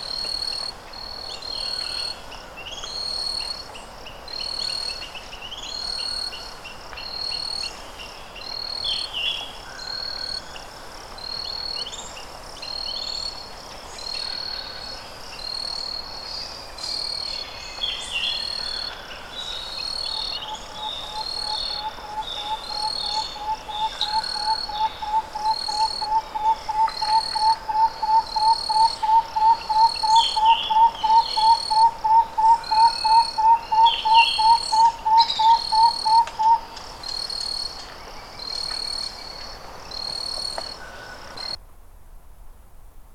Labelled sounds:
Spotted Bamboowren (Psilorhamphus guttatus)
- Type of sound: song